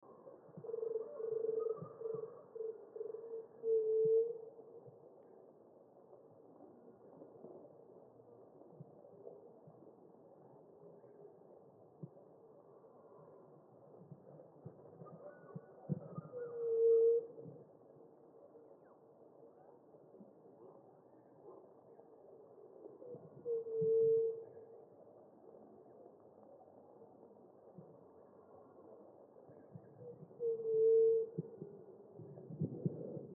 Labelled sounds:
White-tipped Dove (Leptotila verreauxi)
- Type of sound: excited song, song
- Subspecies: angelica
- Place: Copala, Concordia, Sinaloa, Mexico
- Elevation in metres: 500
- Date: 2019-04-22 10:54
- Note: one excited song, then several regular ones